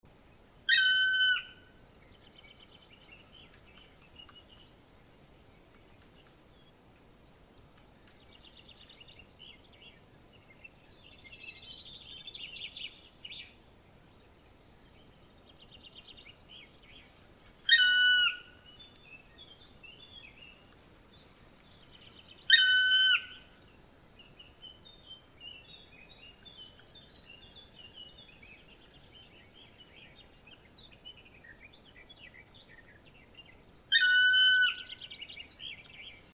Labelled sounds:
Black Woodpecker (Dryocopus martius)
- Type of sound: call
- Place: Uppsala, Arike Fyris, Sweden
- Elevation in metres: 50
- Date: 2010-06-05
- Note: The drawn-out landing call